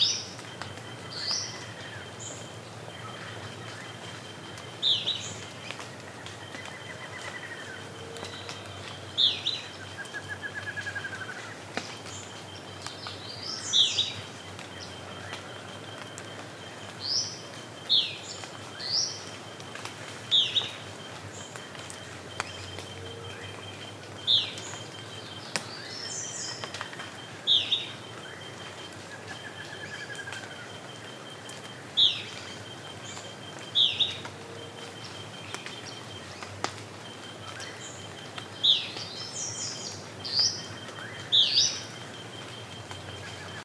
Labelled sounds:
Euler's Flycatcher (Lathrotriccus euleri)
- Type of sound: song